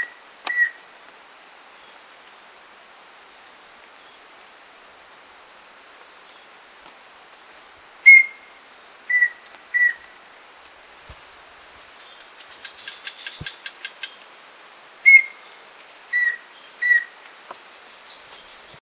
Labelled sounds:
Black-faced Antthrush (Formicarius analis)
- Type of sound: song